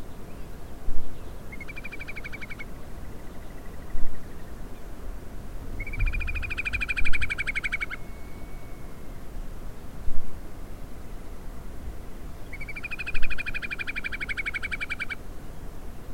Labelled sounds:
Eurasian Whimbrel (Numenius phaeopus)